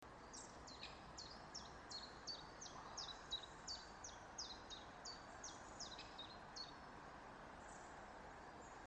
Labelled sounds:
Common Chiffchaff (Phylloscopus collybita)
- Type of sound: song
- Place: Margem do Rio Minho, Vila Nova de Cerveira, Viana do Castelo, Portugal
- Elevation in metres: 20
- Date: 2017-11-18 10:41